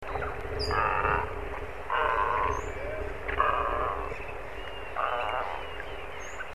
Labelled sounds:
Great Egret (Ardea alba)
- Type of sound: call
- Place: Pantanal do Miranda - MS, Brazil
- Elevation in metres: 100
- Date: 2010-05-20 12:48